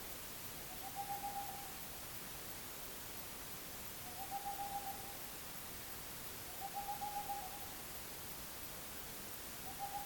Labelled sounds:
Boreal Owl (Aegolius funereus)